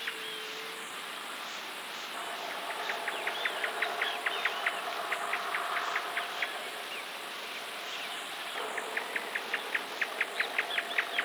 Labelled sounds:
Serra Antwren (Formicivora serrana)